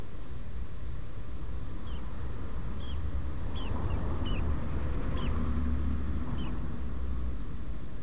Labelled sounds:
Ruddy Turnstone (Arenaria interpres)
- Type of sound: flight call, nocturnal flight call
- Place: Great Britain (near Hunmanby), North Yorkshire, England, United Kingdom
- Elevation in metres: 60
- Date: 2021-09-18 23:06